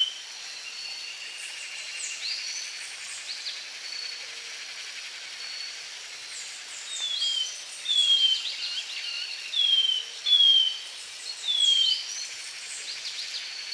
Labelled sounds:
Alagoas Antwren (Myrmotherula snowi)